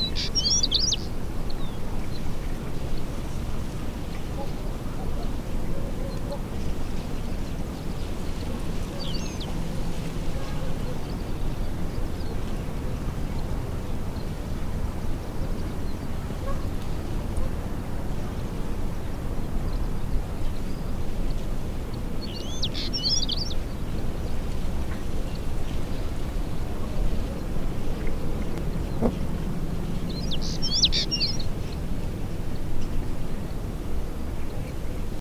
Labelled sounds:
Siberian Stonechat (Saxicola maurus)
- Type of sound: song